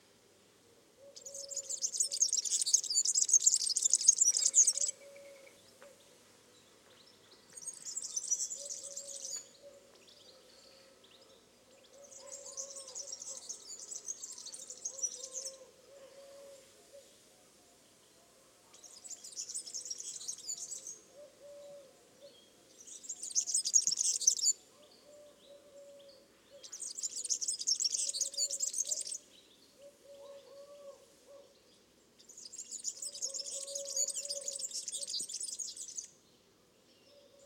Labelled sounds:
European Serin (Serinus serinus)
- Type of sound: song
- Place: Bernalda, Provincia di Matera, Basilicata, Italy
- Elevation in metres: 20
- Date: 2016-07-29 06:00